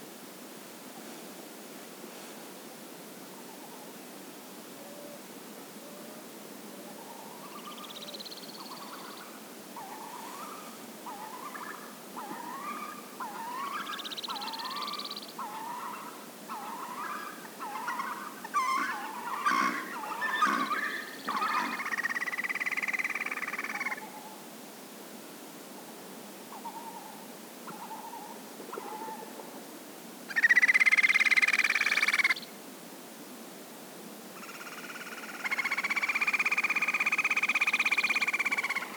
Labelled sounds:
Andean Flicker (Colaptes rupicola)